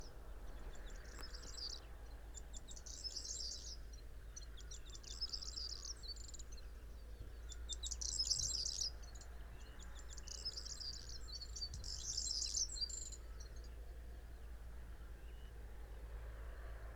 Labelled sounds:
Corn Bunting (Emberiza calandra)
- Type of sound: song
- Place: Ryedale District (near West Lutton), North Yorkshire, England, United Kingdom
- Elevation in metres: 90
- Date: 2021-03-21 07:35